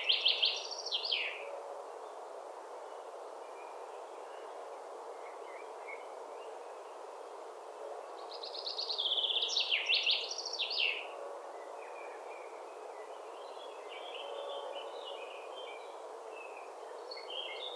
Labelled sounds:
Common Chaffinch (Fringilla coelebs)
- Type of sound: song